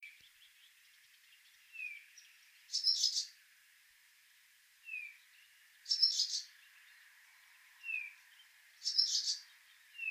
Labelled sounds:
Blyth's Reed Warbler (Acrocephalus dumetorum)
- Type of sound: song
- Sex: male
- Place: Lublin Governorate (near Lublin), Lublin, lubelskie, Poland
- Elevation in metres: 200
- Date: 2019-05-27 05:00
- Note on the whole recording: extended sample of this male , low freq cut due to traffic noise